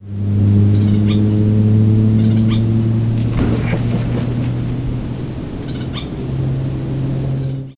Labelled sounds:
King Vulture (Sarcoramphus papa)
- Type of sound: wing sounds
- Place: Floresta Estadual Edmundo Navarro de Andrade (FEENA), Rio Claro, São Paulo, Brazil
- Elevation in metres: 650
- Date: 2019-07-02 10:30